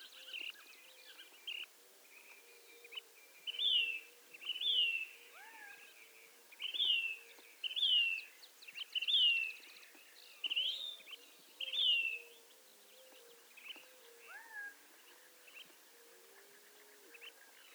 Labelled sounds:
Say's Phoebe (Sayornis saya)
- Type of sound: song